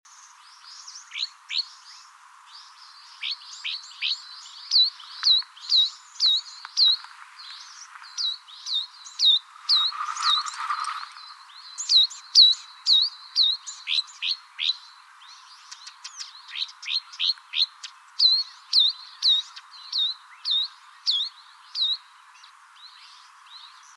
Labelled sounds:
Lynes's Cisticola (Cisticola distinctus)
- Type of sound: call, song
- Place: Kikuyu Escarpment, Kenya
- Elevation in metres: 2240
- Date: 2014-11-10 12:00